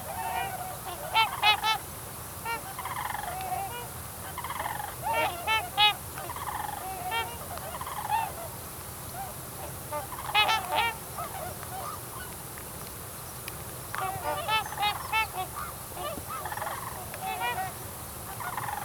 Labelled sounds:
Trumpeter Swan (Cygnus buccinator)
- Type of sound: call